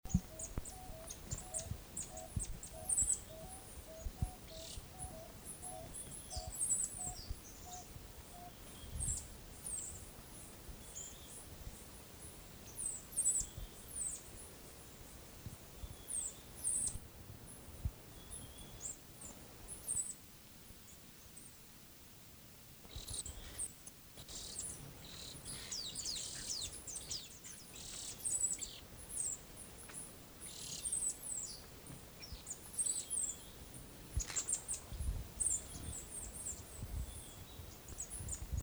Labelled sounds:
Beryl-spangled Tanager (Tangara nigroviridis)
- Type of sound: song
- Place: 9km ENE Mindo, Pichincha, Ecuador
- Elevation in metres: 2200
- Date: 1997-07-19 17:45
- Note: Calls from a group of 4-5, from 5-10m up in trees at edge of pasture